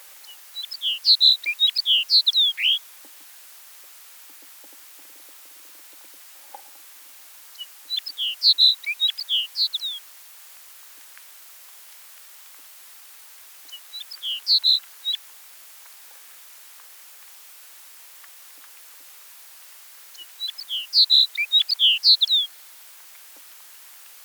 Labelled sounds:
Snow Bunting (Plectrophenax nivalis)
- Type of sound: song
- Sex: male
- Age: adult
- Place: Atigun Pass, North Slope, Alaska, United States
- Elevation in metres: 1500
- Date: 2022-05-15 08:00